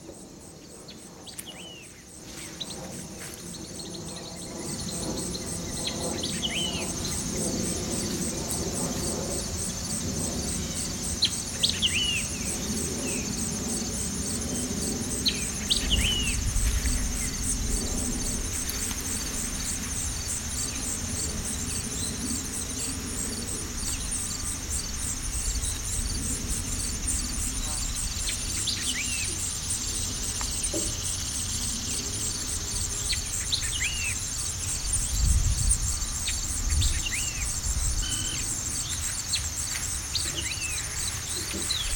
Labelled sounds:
White-eyed Vireo (Vireo griseus)
- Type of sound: song
- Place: Sandy Hook, Monmouth Co., NJ, United States
- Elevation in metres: 0
- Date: 2019-08-09 08:00